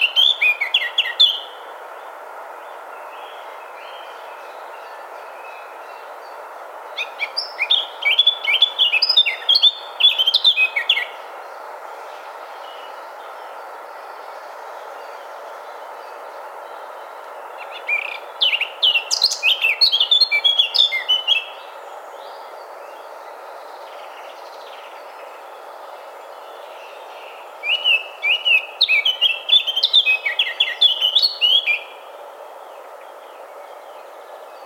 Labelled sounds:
Eurasian Blackcap (Sylvia atricapilla)
- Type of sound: song